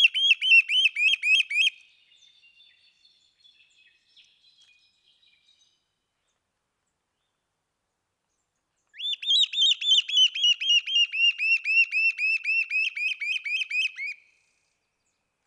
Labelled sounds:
Strong-billed Woodcreeper (Xiphocolaptes promeropirhynchus)
- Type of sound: call, song
- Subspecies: sclateri
- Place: Cerro San Felipe, Oaxaca, Mexico
- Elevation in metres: 2900
- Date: 2015-03-17 08:00